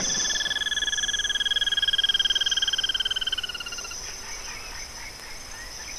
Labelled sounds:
Ocellated Crake (Micropygia schomburgkii)
- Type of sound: song
- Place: Gran Sabana southern side, Bolivar, Venezuela
- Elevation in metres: 800
- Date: 2002-07-28 08:00
- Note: ID certainty 100%. (Archiv. tape 155 side A track 21 seq. A)